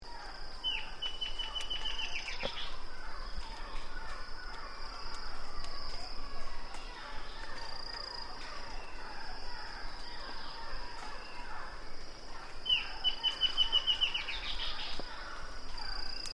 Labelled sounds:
Spix's Warbling Antbird (Hypocnemis striata)
- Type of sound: song
- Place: Cristalino Jungle Lodge, MT, Brazil
- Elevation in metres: 260
- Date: 2011-09-18 06:02